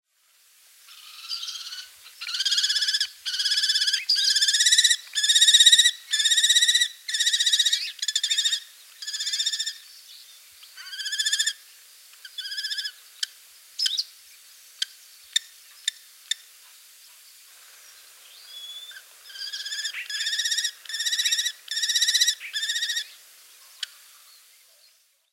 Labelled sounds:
Common Kestrel (Falco tinnunculus)
- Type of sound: song
- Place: Almaty, Kazakhstan
- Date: 2006-05-18